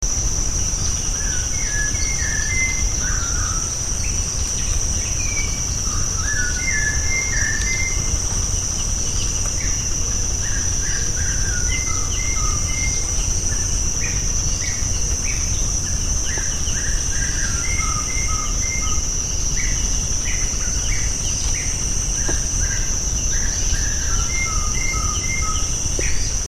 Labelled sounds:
Blue-shouldered Robin-Chat (Cossypha cyanocampter)
- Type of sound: song
- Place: hrs Kenya Kakamega Forest Reserve
- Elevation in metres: 1600
- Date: 2012-04-07 17:30